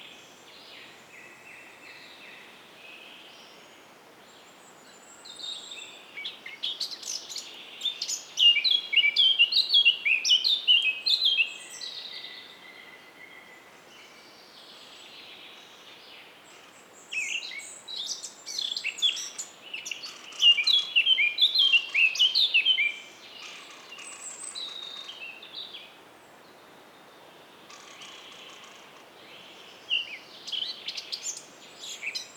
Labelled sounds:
Eurasian Blackcap (Sylvia atricapilla)
- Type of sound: song